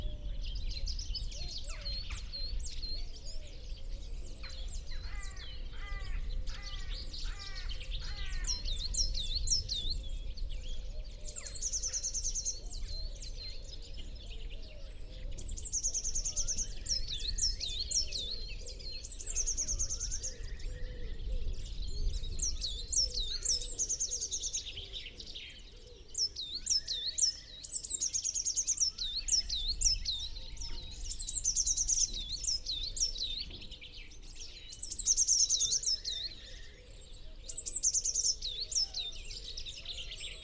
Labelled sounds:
Coal Tit (Periparus ater)
- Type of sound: call
- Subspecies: britannicus
- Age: adult
- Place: Ryedale District, (near Helperthorpe), North Yorkshire, England, United Kingdom
- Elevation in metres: 80
- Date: 2010-02-23 07:42
- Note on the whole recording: Coal tit call ... DPA 4060s to Zoom H5 ... not filtered ... background noise ... lav mics clipped to twigs ... taken from extended recording